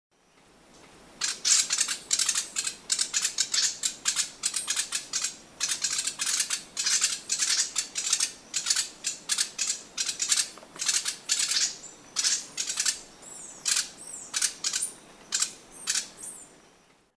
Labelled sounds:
Sepia-brown Wren (Cinnycerthia olivascens)
- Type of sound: alarm call
- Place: Esmeraldas: San Vicente Alto, Cordillera de Lachas, Cotacachi-Cayapas Ecological Reserve, Ecuador
- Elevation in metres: 1750